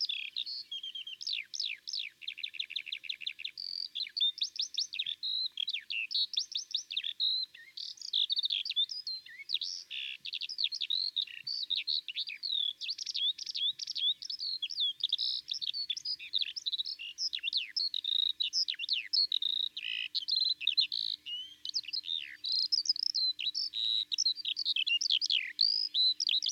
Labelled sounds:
Eurasian Skylark (Alauda arvensis)
- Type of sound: song